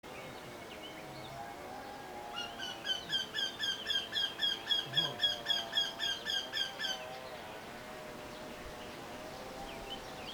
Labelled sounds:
Eurasian Wryneck (Jynx torquilla)
- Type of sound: song
- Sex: male
- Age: adult
- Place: Pochinok-Bybyt', Komsomol'skiy Rayon, Chuvashia Republic, Russian Federation
- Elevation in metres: 130
- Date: 2023-05-28 10:00